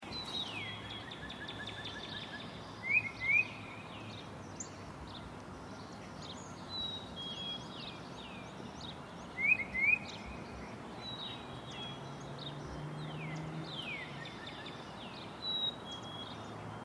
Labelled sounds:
Tufted Titmouse (Baeolophus bicolor)
- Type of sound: 2-note song, song
- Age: adult
- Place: Jamestown, Chautauqua County, New York, United States
- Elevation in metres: 460
- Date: 2021-05-17 06:00
- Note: No filtering, normalizing or noise reduction used